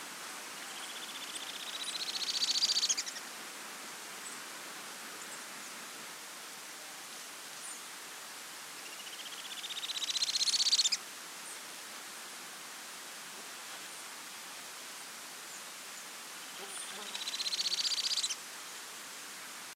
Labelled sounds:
Black-throated Thistletail (Asthenes harterti)
- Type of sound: song